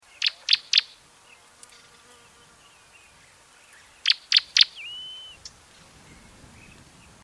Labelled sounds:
Grey-backed Camaroptera (Camaroptera brevicaudata)
- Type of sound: call?
- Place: Aledeghi plains, Afar, Ethiopia
- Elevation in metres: 900
- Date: 2015-12-11